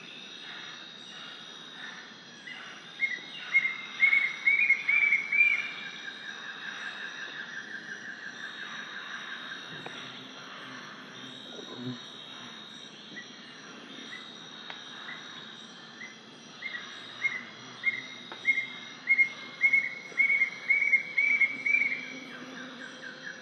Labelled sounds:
Bright-rumped Attila (Attila spadiceus)
- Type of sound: dawn song